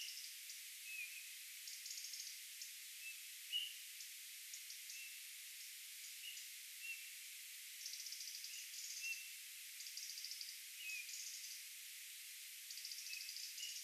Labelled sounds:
European Robin (Erithacus rubecula)
- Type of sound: call